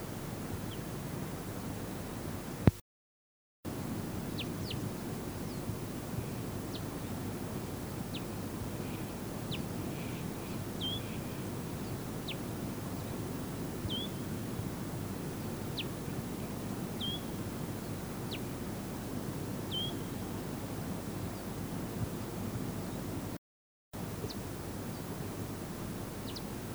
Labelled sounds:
Bolivian Blackbird (Oreopsar bolivianus)
- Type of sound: call